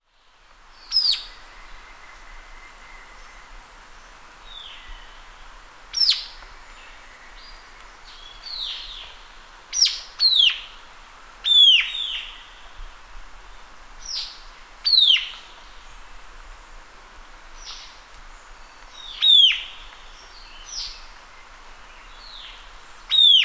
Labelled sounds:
White-capped Tanager (Sericossypha albocristata)
- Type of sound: call
- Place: Napo: 'Cabañas San Isidro', 1-2 km SW Cosanga, Ecuador
- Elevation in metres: 2100
- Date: 2024-03-10 09:03